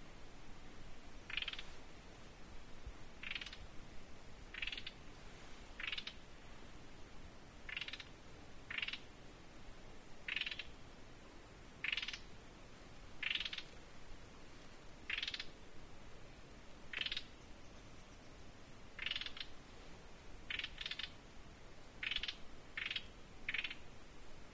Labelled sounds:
Munchique Wood Wren (Henicorhina negreti)